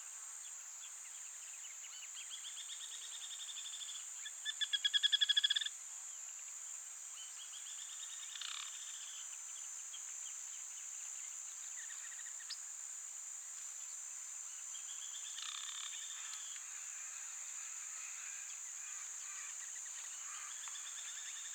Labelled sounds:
Cinereous-breasted Spinetail (Synallaxis hypospodia)